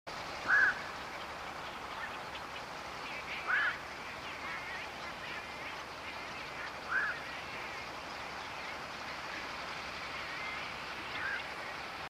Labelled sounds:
Black-crowned Night Heron (Nycticorax nycticorax)
- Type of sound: flight call
- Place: centro de visitantes José Antonio Valverde, aznalcázar, sevilla, andalucía, Spain
- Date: 2015-06-25
- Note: Se ha colocado un centro de interpretación de la naturaleza cerca de esta laguna con tarays y algunos árboles donde cría una colonia de diversas especies de ardéidos